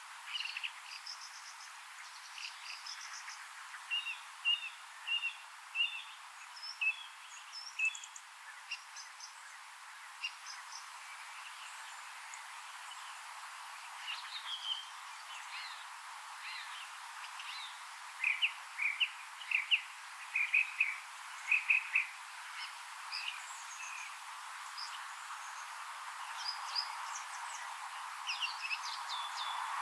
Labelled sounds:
Song Thrush (Turdus philomelos)
- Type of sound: song